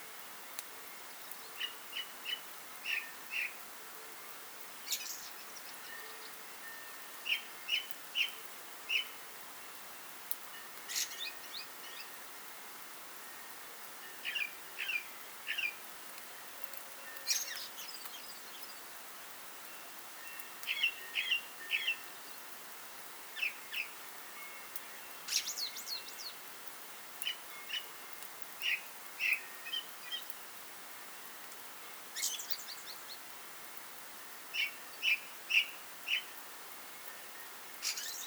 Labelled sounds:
Ring Ouzel (Turdus torquatus)